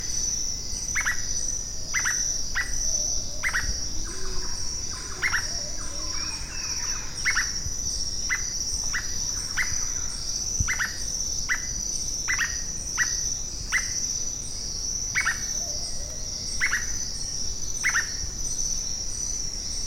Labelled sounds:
Plumbeous Antbird (Myrmelastes hyperythrus)
- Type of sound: call
- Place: Inkaterra Guides Field Station, Tambopata, Madre de Dios, Peru
- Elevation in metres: 200
- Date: 2019-08-31 08:30